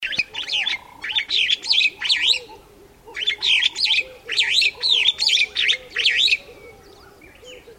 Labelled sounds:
Superb Starling (Lamprotornis superbus)
- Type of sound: song
- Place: Rift Valley Resort, Lake Naivasha, Kenya
- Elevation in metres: 2100
- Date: 2014-12-09 06:30